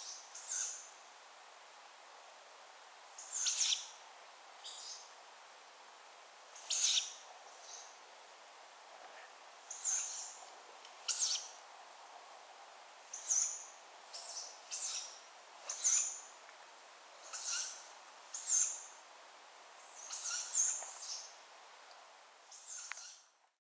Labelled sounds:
Tawny Owl (Strix aluco)
- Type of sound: begging call